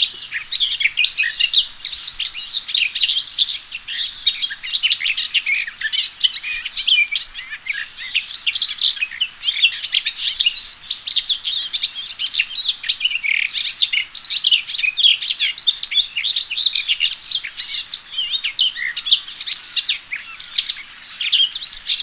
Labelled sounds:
Garden Warbler (Sylvia borin)
- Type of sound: song